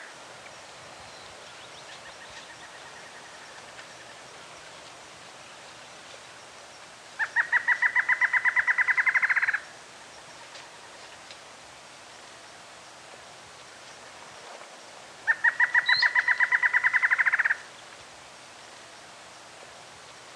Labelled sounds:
Planalto Slaty Antshrike (Thamnophilus pelzelni)
- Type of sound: song